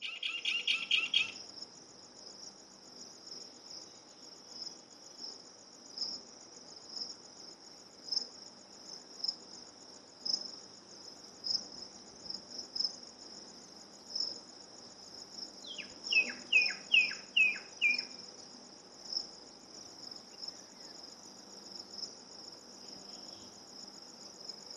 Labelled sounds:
Common Myna (Acridotheres tristis)
- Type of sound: call
- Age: juvenile
- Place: Bhusawal, Jalgaon, Maharashtra, India
- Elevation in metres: 220
- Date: 2016-09-27